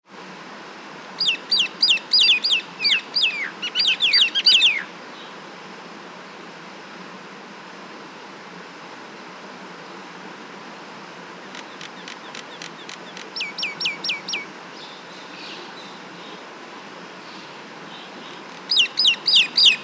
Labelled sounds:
Common Myna (Acridotheres tristis)
- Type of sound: song
- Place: Farino, New Caledonia, France
- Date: 2009-07-03